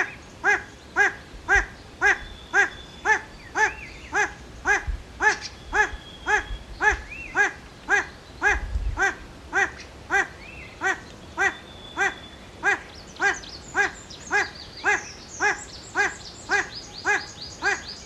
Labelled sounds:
Satyr Tragopan (Tragopan satyra)